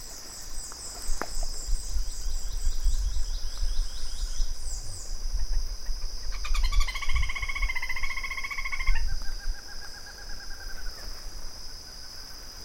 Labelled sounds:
Black-banded Crake (Laterallus fasciatus)
- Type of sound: song
- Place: Wildsumaco, 5km NW Guagua Sumaco, Napo, Ecuador
- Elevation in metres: 1200
- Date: 2012-08-25 10:36